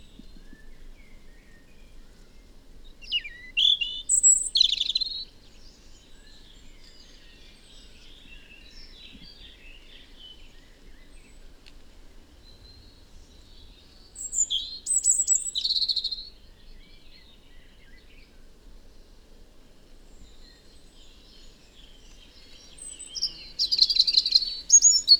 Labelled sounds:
European Robin (Erithacus rubecula)
- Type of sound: song
- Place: Trévillach, Pyrénées-Orientales, Occitanie, France
- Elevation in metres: 600
- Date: 2017-05-27 19:45
- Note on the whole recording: Zoom H6 - Wildtronics parabole. During a bird training for AFB (French Agency for Biodiversity - Agence française pour la biodiversité)